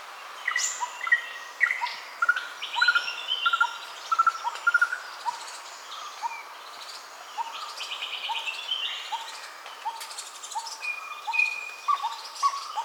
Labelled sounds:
Greater Racket-tailed Drongo (Dicrurus paradiseus)
- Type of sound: song